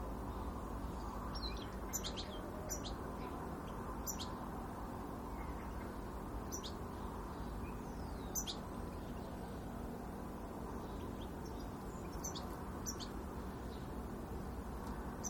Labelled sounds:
European Goldfinch (Carduelis carduelis)
- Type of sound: call, flight call
- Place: Region Hannover (near Uetze), Niedersachsen, Germany
- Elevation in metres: 60
- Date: 2021-09-15 07:52
- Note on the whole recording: Tascam DR-05X –DayMiG recording - not modified